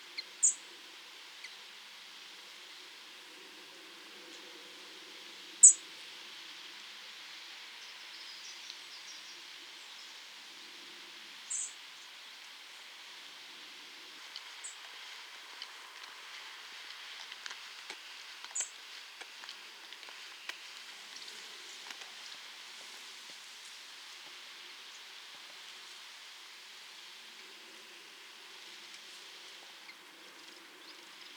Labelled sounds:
European Robin (Erithacus rubecula)
- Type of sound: "srii" call, call
- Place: Buc, Yvelines, Île-de-France, France
- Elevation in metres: 150
- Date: 2019-09-07 07:00